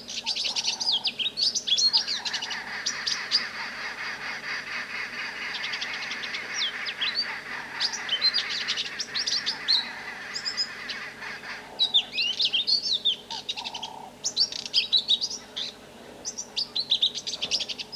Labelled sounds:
Ashy Flycatcher (Muscicapa caerulescens)
- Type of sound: song